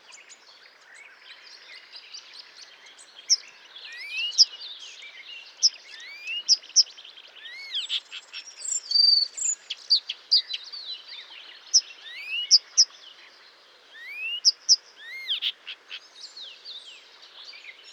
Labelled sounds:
Blyth's Reed Warbler (Acrocephalus dumetorum)
- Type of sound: song